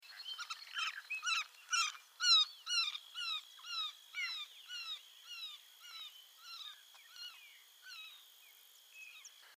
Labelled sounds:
Guira Cuckoo (Guira guira)
- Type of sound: flight call
- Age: adult
- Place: Lomas de Arena, Santa Cruz, Bolivia
- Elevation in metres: 400
- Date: 2021-11-26 08:26
- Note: calls of a single bird in flight; complete